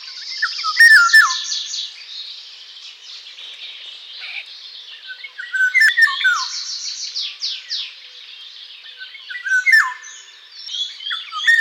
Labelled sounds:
Eurasian Golden Oriole (Oriolus oriolus)
- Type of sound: song